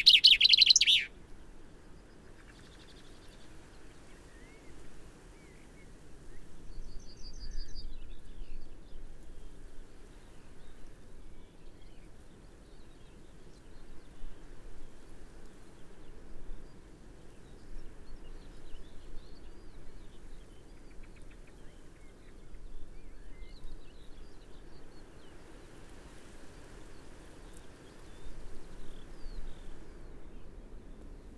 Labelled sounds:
Common Chaffinch (Fringilla coelebs)
- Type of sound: song